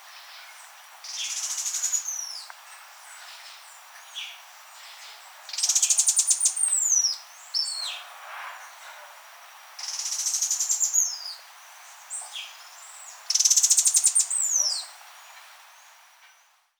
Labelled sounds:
Pacific Tuftedcheek (Pseudocolaptes johnsoni)
- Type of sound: song
- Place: Mashpi Road, Pichincha, Ecuador
- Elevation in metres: 1400
- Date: 2023-10-02 08:30